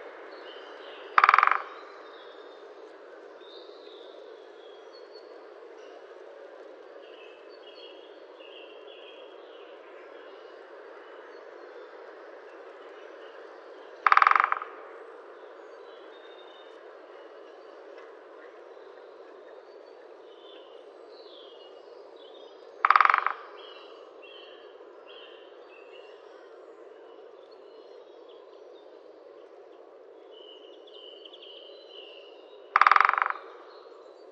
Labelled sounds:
Great Spotted Woodpecker (Dendrocopos major)
- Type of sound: drum